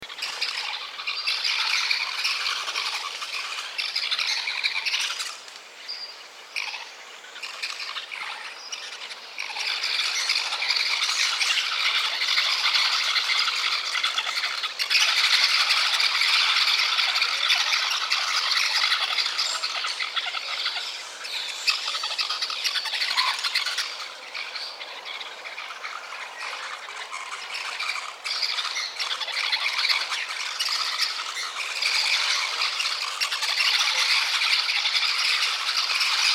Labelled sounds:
South African Cliff Swallow (Petrochelidon spilodera)
- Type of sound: colony
- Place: Wakkerstroom Marsh, Pixley Ka Seme Local Municipality, Eastvaal District Council, Mpumalanga, South Africa
- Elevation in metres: 1800
- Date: 2019-11-05 06:13